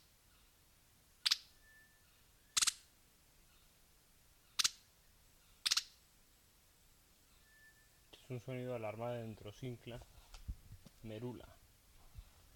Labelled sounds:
White-chinned Woodcreeper (Dendrocincla merula)